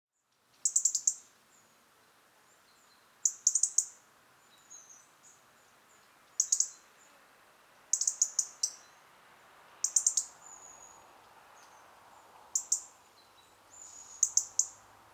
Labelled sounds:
European Robin (Erithacus rubecula)
- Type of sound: call
- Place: L'âne qui vole (near Cordes-sur-Ciel), Tarn, Occitanie, France
- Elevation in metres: 180
- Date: 2023-09-24 12:55